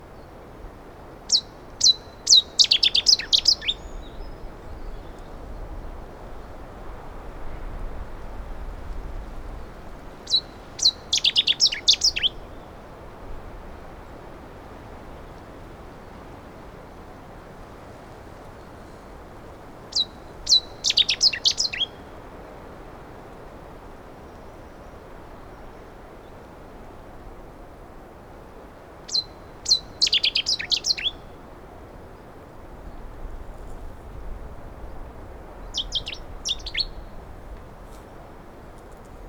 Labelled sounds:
Cetti's Warbler (Cettia cetti)
- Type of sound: song
- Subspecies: cetti
- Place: Porth Hellick, St Mary's, Isles of Scilly, England, United Kingdom
- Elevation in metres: 7
- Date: 2019-02-24 14:41
- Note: Singing from dense vegetation comprising of phragmites, bracken and bramble with scattered willow scrub. Recorded with Olympus LS-3 and Sennheiser ME66. It's a shame it was so windy. Recording trimmed at both ends, but otherwise completely unedited. Same bird as XC460501